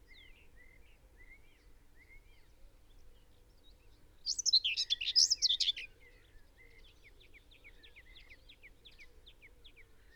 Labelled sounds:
Common Whitethroat (Curruca communis)
- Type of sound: song